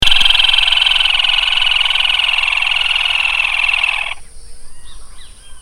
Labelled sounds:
Rufous-sided Crake (Laterallus melanophaius)
- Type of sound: song
- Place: Reserva Ecológica de Guapi Açu (REGUA), RJ, Brazil
- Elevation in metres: 30
- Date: 2014-09-05 10:18
- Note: Truncated short sample of main song, given from very close range along main wetland trail